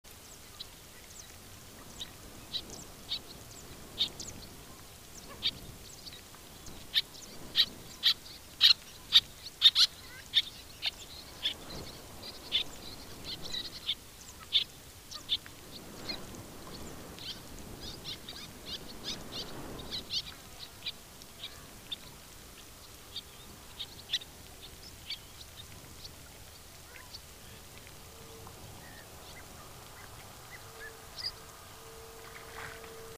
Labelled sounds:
Little Tern (Sternula albifrons)
- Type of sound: flight call
- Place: salinas de bonanza, sanlúcar de barrameda, cádiz, andalucía, Spain
- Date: 2016-06-18